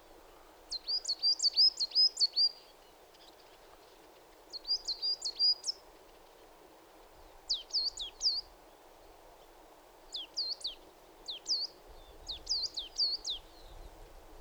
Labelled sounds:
Coal Tit (Periparus ater)
- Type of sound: song